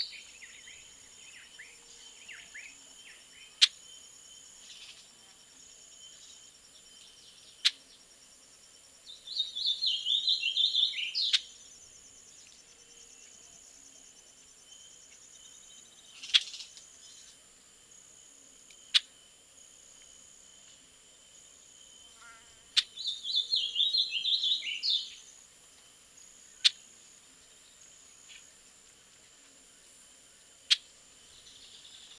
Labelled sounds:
Scarlet-headed Blackbird (Amblyramphus holosericeus)
- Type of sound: call